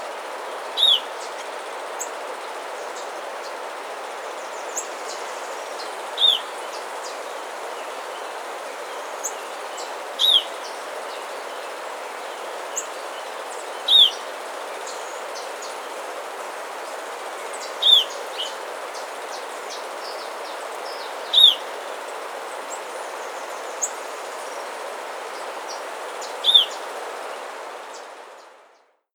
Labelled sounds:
Thick-billed Euphonia (Euphonia laniirostris)
- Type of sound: call
- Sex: female
- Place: Ukuku Rural Lodge, Juntas, Ibague, Tolima, Colombia @ (4.5585, -75.3275), Colombia
- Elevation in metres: 1900
- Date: 2020-02-17 08:30